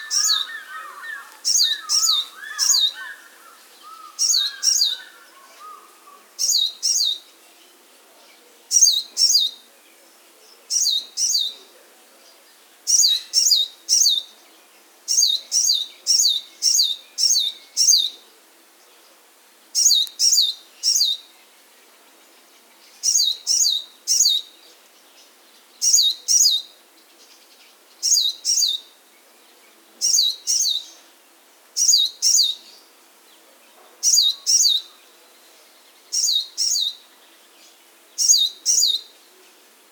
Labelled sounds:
Collared Sunbird (Hedydipna collaris)
- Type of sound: song